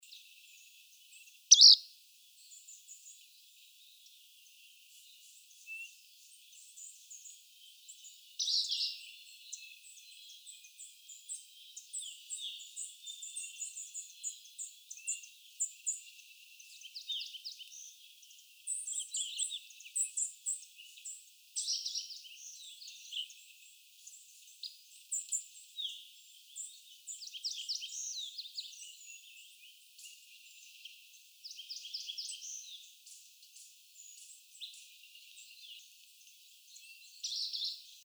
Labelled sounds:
Northern Tufted Flycatcher (Mitrephanes phaeocercus)
- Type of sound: call
- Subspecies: tenuirostris
- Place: Mesa El Campanero, Yécora, Sonora, Mexico
- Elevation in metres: 1900
- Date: 2013-08-16 06:52